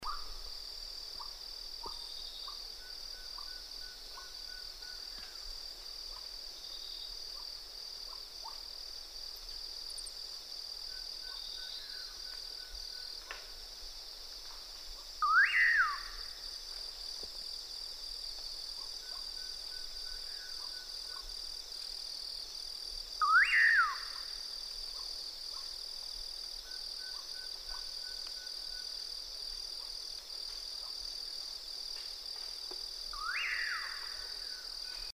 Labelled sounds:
Pauraque (Nyctidromus albicollis)
- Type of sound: call, song
- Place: Chan Chich lodge, Belize
- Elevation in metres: 140
- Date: 2019-03-06 05:42